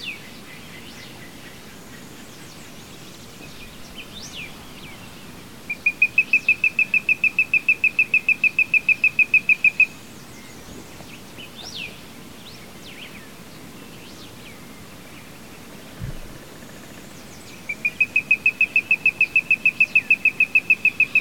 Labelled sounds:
Olive-crowned Crescentchest (Melanopareia maximiliani)
- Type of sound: song